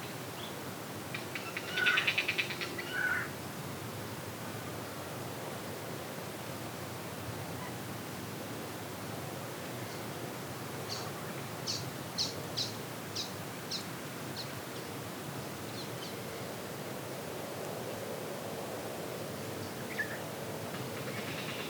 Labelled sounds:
Eurasian Jay (Garrulus glandarius)
- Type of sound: call